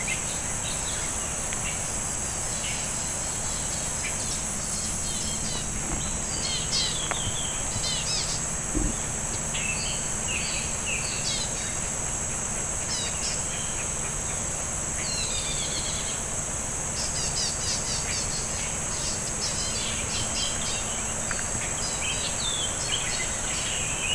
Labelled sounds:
Citrine White-eye (Zosterops semperi)
- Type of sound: song
- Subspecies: owstoni
- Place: Japanese Gun, Weno, Moen, Chuuk, Micronesia
- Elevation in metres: 70
- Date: 2015-04-27 06:30
- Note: Breeding activity noted. Habitat: open viny tangles